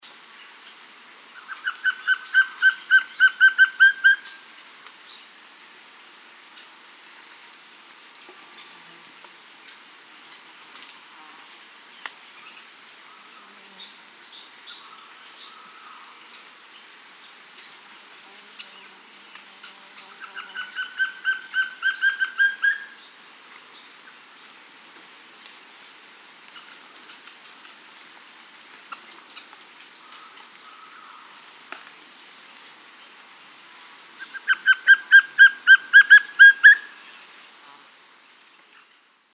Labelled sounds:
Wing-barred Piprites (Piprites chloris)
- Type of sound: song
- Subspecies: chloris
- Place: Parque Estadual Intervales. Barra Grande, Brazil
- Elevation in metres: 800
- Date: 2002-08-12 09:54
- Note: Track with secondary humid forest on one side and scrub on the other